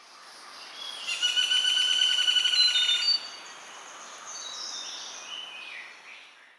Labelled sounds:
Rufous Woodpecker (Micropternus brachyurus)
- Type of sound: call
- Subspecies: annamensis
- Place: Nam Kat Yorla Pa (waterfall road), Oudomxay, Laos
- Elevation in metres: 950
- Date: 2024-04-01 06:15
- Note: Seen briefly in flight; ID based on sound recording